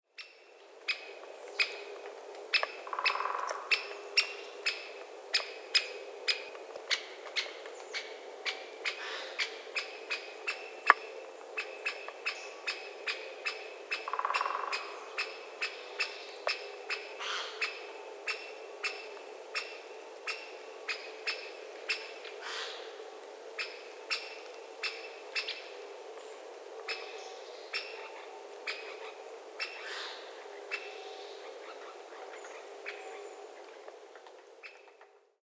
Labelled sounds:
Great Spotted Woodpecker (Dendrocopos major)
- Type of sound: call
- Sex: female
- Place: Naturpark Stromberg-Heuchelberg, Baden-Württemberg, Germany
- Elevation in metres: 440
- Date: 2015-01-19
- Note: Perched on a large coniferous tree. Mixed forest, late morning